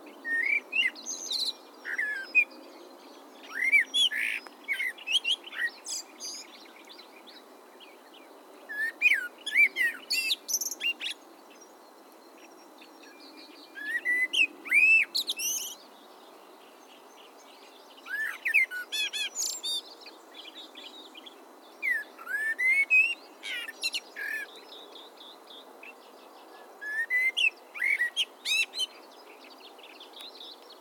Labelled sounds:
Common Blackbird (Turdus merula)